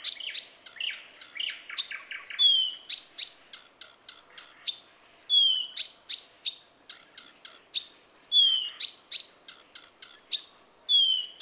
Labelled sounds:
Blyth's Reed Warbler (Acrocephalus dumetorum)